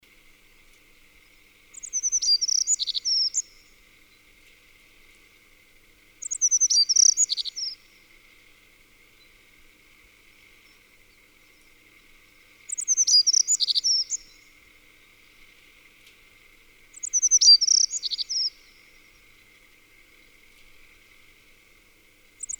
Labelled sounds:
Brown Accentor (Prunella fulvescens)
- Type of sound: song
- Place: Gaish, Kosmostantsia, Ile Alatau State National Park, Kazakhstan
- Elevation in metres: 3200
- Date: 2008-06-01